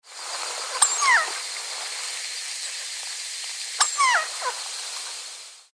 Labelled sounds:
Cream-backed Woodpecker (Campephilus leucopogon)
- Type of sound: song
- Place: Acambuco, Tartagal, Salta, Argentina
- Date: 2005-09-30